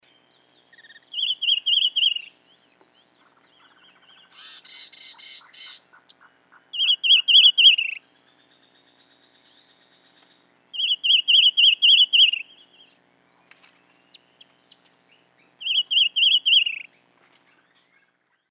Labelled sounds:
Ashy-headed Greenlet (Hylophilus pectoralis)
- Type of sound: call, song
- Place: Caseara, TO, Brazil
- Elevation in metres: 170
- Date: 2002-01-25 08:44